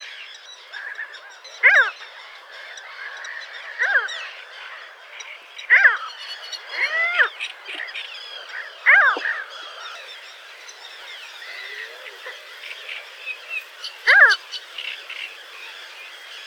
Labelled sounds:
Mediterranean Gull (Ichthyaetus melanocephalus)
- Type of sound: call
- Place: Comuna Murighiol, Județul Tulcea, Romania
- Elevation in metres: 0
- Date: 2014-05-06 05:30